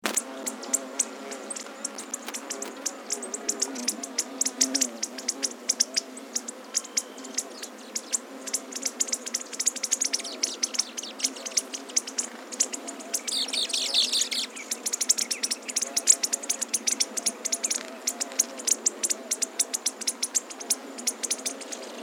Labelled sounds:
Shrike-like Tanager (Neothraupis fasciata)
- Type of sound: call, song
- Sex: female, male
- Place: Belo Horizonte, Minas Gerais, Brazil
- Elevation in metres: 1400
- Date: 2013-12-18 10:00